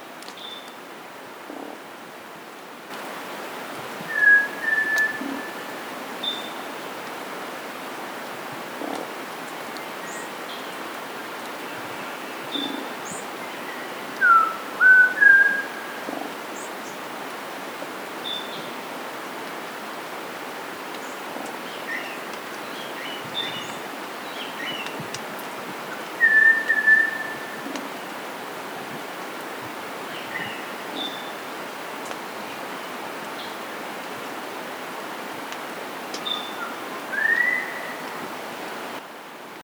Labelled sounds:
Greater Ground Robin (Amalocichla sclateriana)
- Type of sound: song